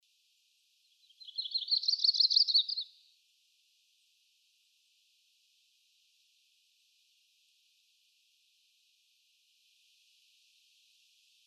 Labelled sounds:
Audubon's Warbler (Setophaga auduboni)
- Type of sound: song
- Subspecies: auduboni
- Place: Robson River Campground, Mt. Robson Provincial Park, British Columbia, Canada
- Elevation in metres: 800
- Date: 2014-06-26 14:55